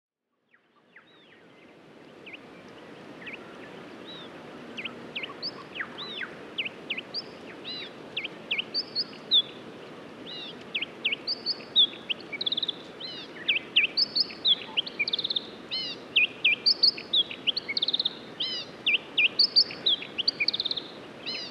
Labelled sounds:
Striated Fieldwren (Calamanthus fuliginosus)
- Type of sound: song
- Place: Lune River, Huon Valley Council, Tasmania, Australia
- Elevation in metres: 50
- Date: 2020-11-18 09:00